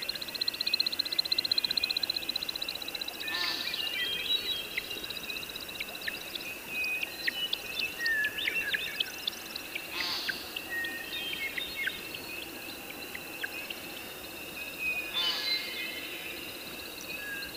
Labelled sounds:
American Woodcock (Scolopax minor)